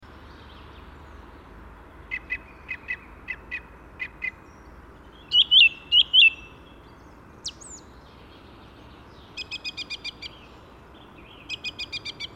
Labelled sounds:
Song Thrush (Turdus philomelos)
- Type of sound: song
- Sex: male
- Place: Miłostowo, Poznań, Wielkopolskie Voivodeship, Poland
- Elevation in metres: 80
- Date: 2014-03-27 08:30
- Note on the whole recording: modifications: light hiss reduction habitat: temperate coniferous forest in urban area Traffic noise in background